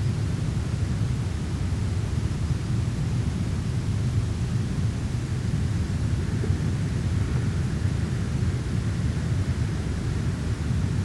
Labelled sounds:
Common Sandpiper (Actitis hypoleucos)
- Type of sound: nocturnal flight call